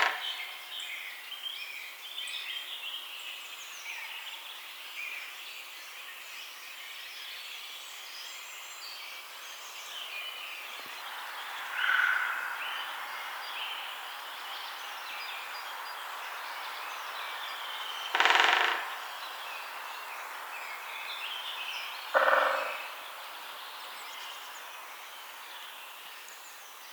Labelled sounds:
Great Spotted Woodpecker (Dendrocopos major)